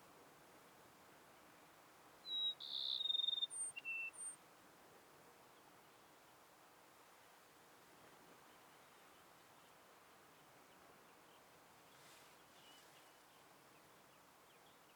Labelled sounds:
Cassin's Sparrow (Peucaea cassinii)
- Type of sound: song
- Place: Iowa Park, Wichita County, Texas, United States
- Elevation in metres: 320
- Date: 2022-05-22 07:30